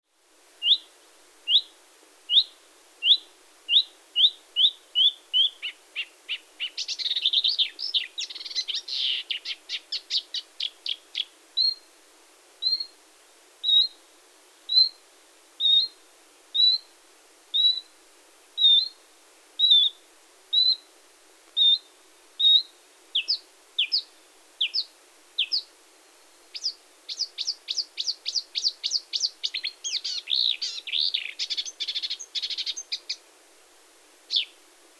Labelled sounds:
Marsh Warbler (Acrocephalus palustris)
- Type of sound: song
- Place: Hornborgasjön, Västra Götalands län, Sweden
- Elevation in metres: 120
- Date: 1973-06-20 00:00
- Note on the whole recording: recording is increased by 12 db